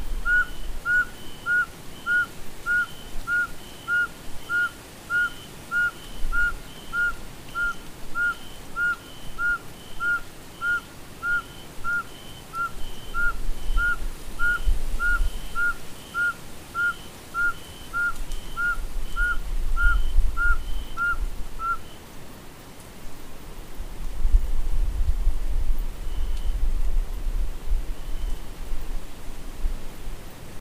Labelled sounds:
Yungas Pygmy Owl (Glaucidium bolivianum)
- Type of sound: song